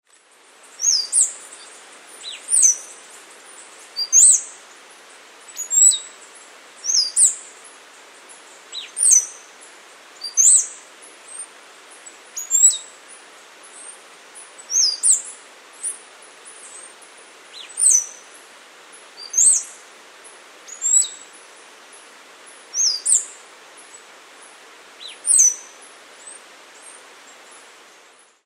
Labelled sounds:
Grey-browed Brushfinch (Arremon assimilis)
- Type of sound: song
- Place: Riosucio - Jardin, Caldas, CO (5.4989, -75.7803), Colombia
- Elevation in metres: 2800
- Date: 2019-04-14 08:30